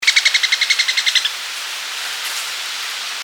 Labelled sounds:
American Three-toed Woodpecker (Picoides dorsalis)
- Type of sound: song
- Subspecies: fasciatus
- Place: Off Route 3 north of Willow, Matanuska-Susitna, Alaska, United States
- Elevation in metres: 50
- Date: 2015-05-28 13:33
- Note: First part of song is missing